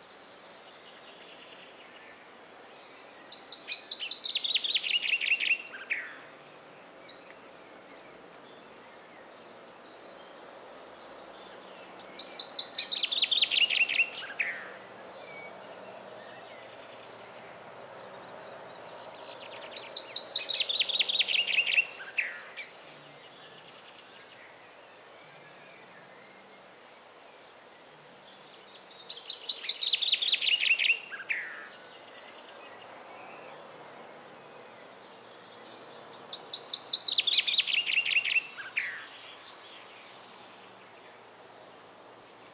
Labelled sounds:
Common Chaffinch (Fringilla coelebs)
- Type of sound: song